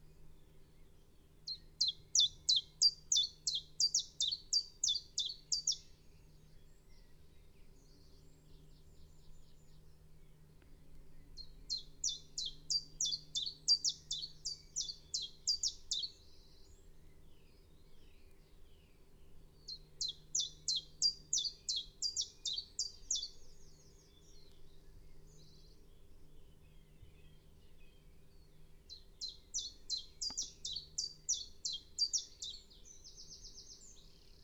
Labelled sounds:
Common Chiffchaff (Phylloscopus collybita)
- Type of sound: song